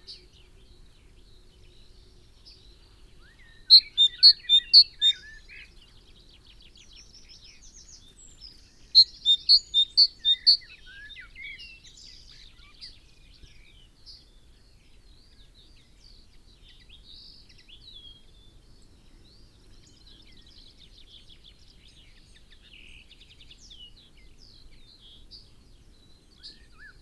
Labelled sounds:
Great Tit (Parus major)
- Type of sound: call